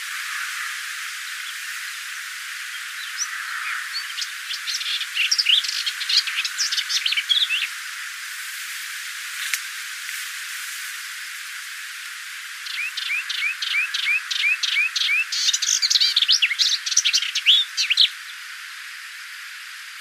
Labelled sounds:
Melodious Warbler (Hippolais polyglotta)
- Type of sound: song